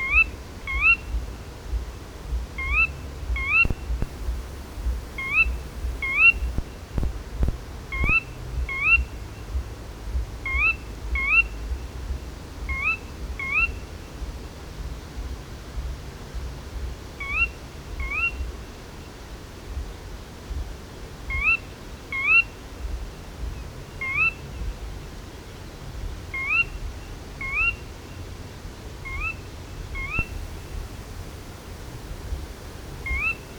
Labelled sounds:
Sora (Porzana carolina)
- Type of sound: song